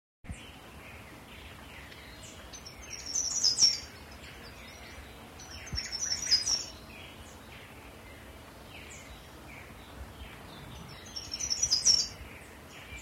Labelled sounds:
Grey-throated Warbler (Myiothlypis cinereicollis)
- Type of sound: song
- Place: RNA Reinita Cielo Azul, San Vicente de Chucuri, Santander, Colombia
- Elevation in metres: 1700
- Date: 2007-05-09